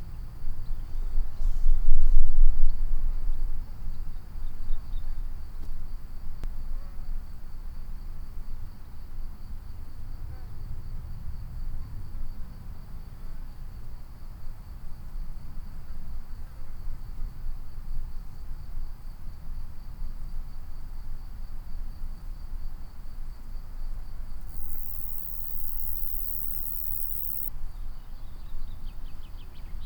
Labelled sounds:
Roesel’s Bush-cricket (Roeseliana roeselii)
- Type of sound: calling song